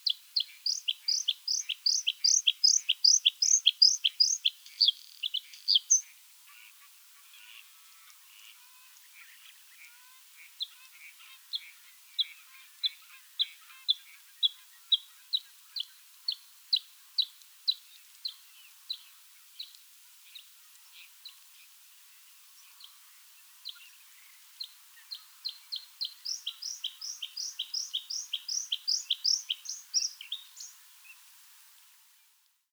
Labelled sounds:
Bluethroat (Luscinia svecica)
- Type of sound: song